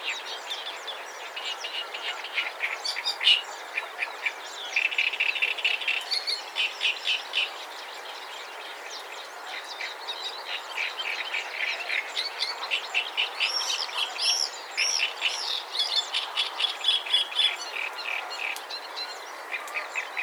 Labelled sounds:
Great Reed Warbler (Acrocephalus arundinaceus)
- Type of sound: song